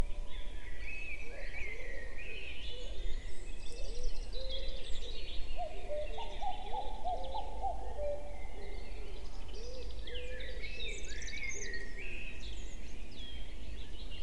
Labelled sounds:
Common Cuckoo (Cuculus canorus)
- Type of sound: song
- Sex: male
- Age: adult
- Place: Bishops Wood, near Chipnall, Shropshire/Staffordshire, England, United Kingdom
- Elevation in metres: 140
- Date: 2021-05-12 21:00